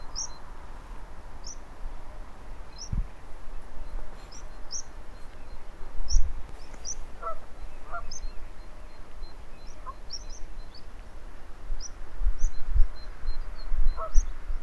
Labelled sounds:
Water Pipit (Anthus spinoletta)
- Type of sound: call, flight call
- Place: Waldeck-Frankenberg (near Vöhl), Kassel, Hessen, Germany
- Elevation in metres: 240
- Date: 2020-02-07 15:30